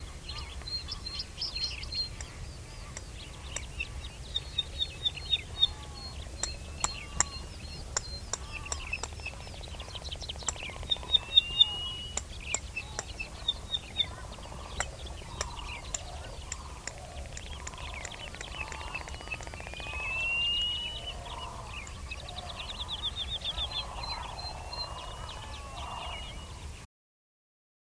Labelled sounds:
Desert Cisticola (Cisticola aridulus)
- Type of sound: call, flight call
- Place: Emthanjeni Local Municipality, Bo-Karoo, Northern Cape, South Africa
- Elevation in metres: 1300
- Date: 2020-10-19 06:00